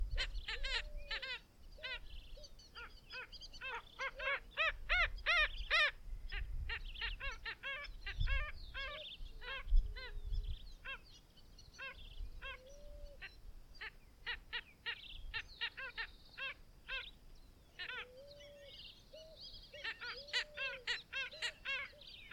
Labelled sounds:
Black Skimmer (Rynchops niger)
- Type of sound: song
- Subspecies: intercedens
- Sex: female, male
- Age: adult
- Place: Bancos del caraballo, Argentina
- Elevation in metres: 0
- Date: 2020-12-27 07:00
- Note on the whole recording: Macho y Hembra de R. niger posados a tranquilos en la arena